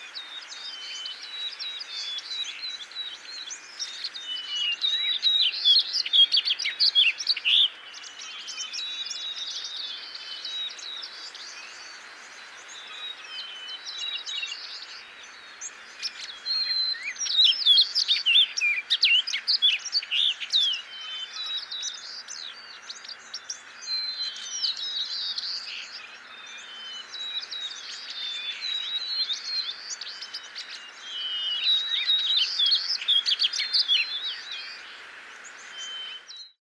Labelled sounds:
Orchard Oriole (Icterus spurius)
- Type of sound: song